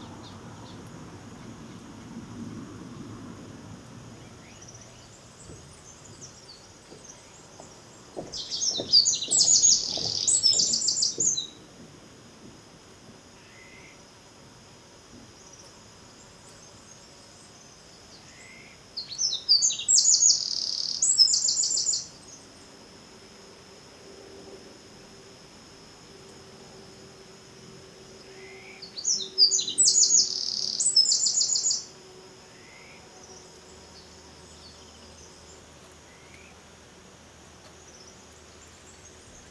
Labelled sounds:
Eurasian Wren (Troglodytes troglodytes)
- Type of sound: song